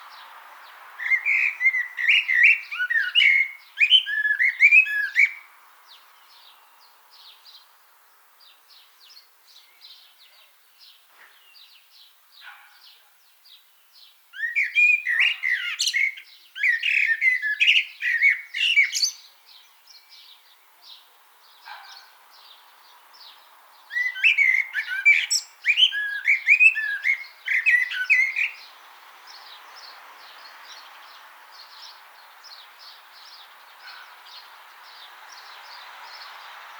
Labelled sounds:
Common Blackbird (Turdus merula)
- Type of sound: song